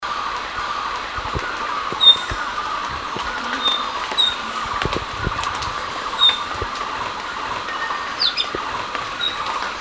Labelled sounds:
Black-backed Forktail (Enicurus immaculatus)
- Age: adult
- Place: Panbang, Bhutan
- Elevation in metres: 300
- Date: 2020-05-07 15:00